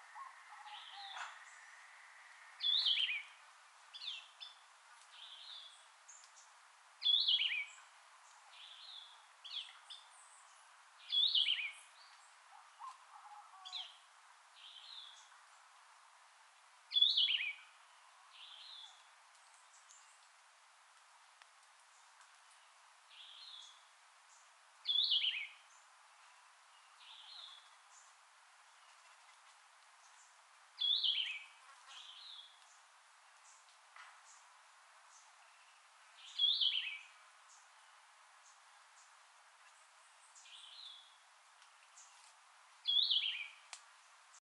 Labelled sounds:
Cuban Vireo (Vireo gundlachii)